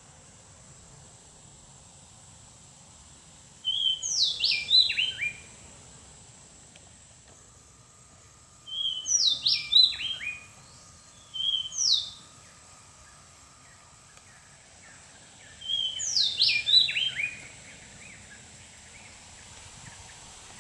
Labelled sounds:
Spot-breasted Wren (Pheugopedius maculipectus)
- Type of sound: song